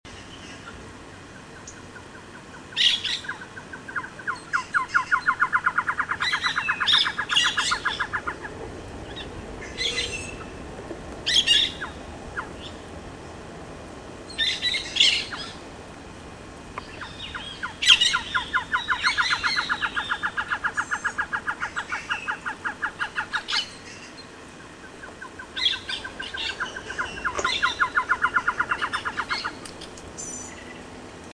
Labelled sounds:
Citreoline Trogon (Trogon citreolus)
- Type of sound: song
- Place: San Francisco, Nayarit, Mexico
- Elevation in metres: 10
- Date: 1998-03-14